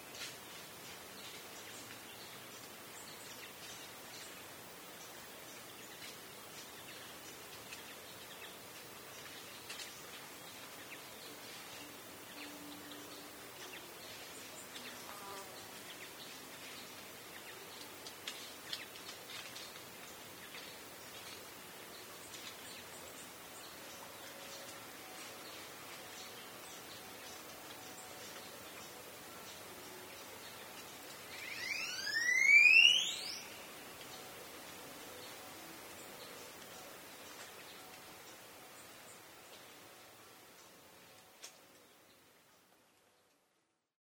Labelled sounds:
Highland Guan (Penelopina nigra)
- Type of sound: song